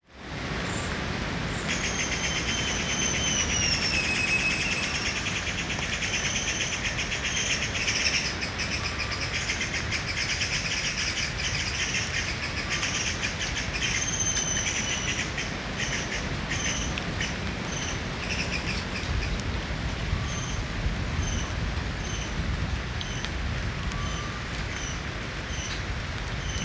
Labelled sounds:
Rufous Sibia (Heterophasia capistrata)
- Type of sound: call
- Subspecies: nigriceps
- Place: Shivapuri National Park, Kathmandu, Bagmati Province, Nepal
- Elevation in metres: 2400
- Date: 2023-03-13 17:00